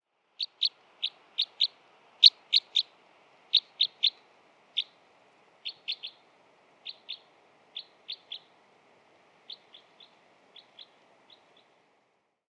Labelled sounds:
Red Crossbill (Loxia curvirostra)
- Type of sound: flight call
- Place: Bäcksjön, Umeå, Västerbottens län, Sweden
- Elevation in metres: 70
- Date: 2024-02-05 08:30
- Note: SNR 58dB (ISO/ITU). Call type N4/C